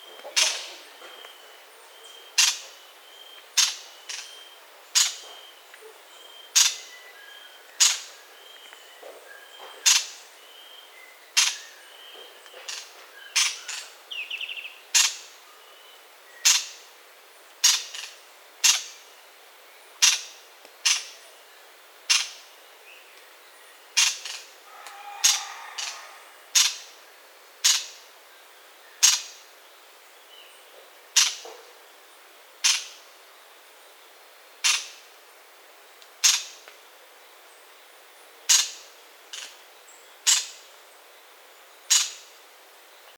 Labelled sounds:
Lineated Foliage-gleaner (Syndactyla subalaris)
- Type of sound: call